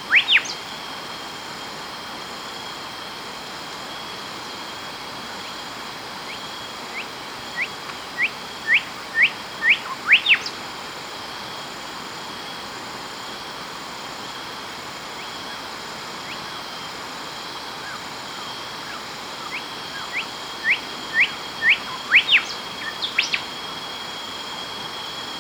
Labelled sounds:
Golden-backed Whistler (Pachycephala aurea)